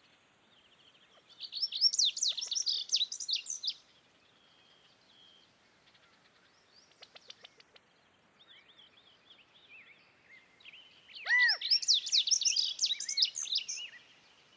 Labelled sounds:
Lazuli Bunting (Passerina amoena)
- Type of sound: song